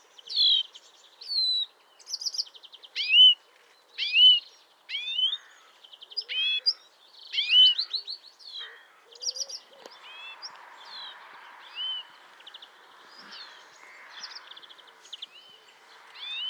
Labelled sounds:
European Greenfinch (Chloris chloris)